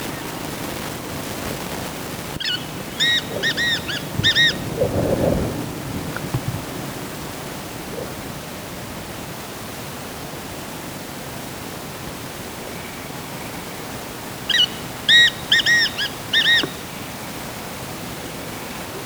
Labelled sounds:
Black Francolin (Francolinus francolinus)
- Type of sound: song
- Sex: male
- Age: adult
- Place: Kuş cenneti kuş gözlem kulesi, Silifke, Mersin, Turkey
- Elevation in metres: 0
- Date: 2023-05-05 14:00